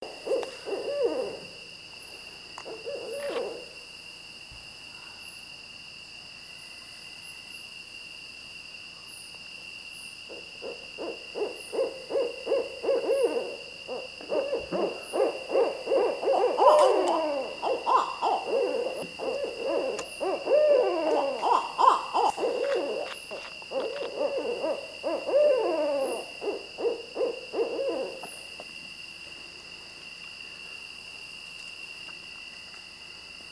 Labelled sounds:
Barred Owl (Strix varia)
- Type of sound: call
- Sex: female, male
- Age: adult
- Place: Wyalusing (near Prairie du Chien), Crawford County, Wisconsin, United States
- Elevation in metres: 340
- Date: 2020-08-05 23:18
- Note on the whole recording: Upland mixed forest of pine, oak, cottonwood, sumac, maple on bluff over confluence of Wisconsin and Mississippi Rivers. Barred owls perched at elevation of 7 meters. Equipment: SONY ICD-AX412. Trimmed and edited utilizing Audacity FW